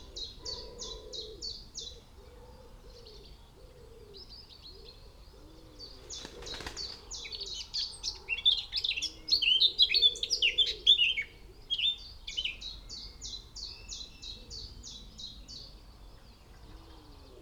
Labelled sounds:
Eurasian Blackcap (Sylvia atricapilla)
- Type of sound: song